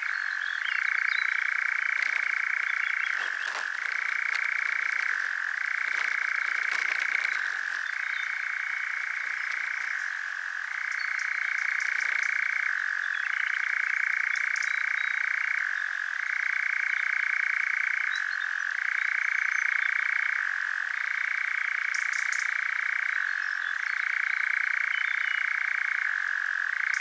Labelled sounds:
European Nightjar (Caprimulgus europaeus)
- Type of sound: song